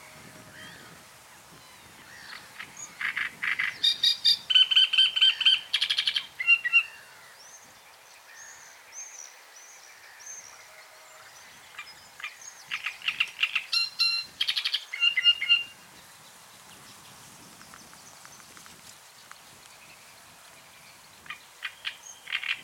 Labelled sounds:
Great Reed Warbler (Acrocephalus arundinaceus)
- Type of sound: song